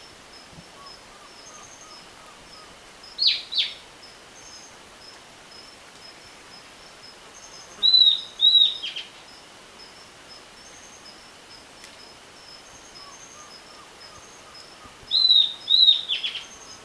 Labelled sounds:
Dot-winged Antwren (Microrhopias quixensis)